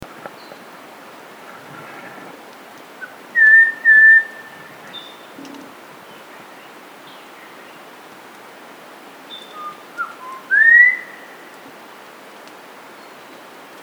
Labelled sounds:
Greater Ground Robin (Amalocichla sclateriana)
- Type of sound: song
- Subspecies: occidentalis
- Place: Papua Barat, nr top of Baliem Valley, Lake Habbema trek, Indonesia
- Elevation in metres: 3300
- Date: 2013-07-22 07:01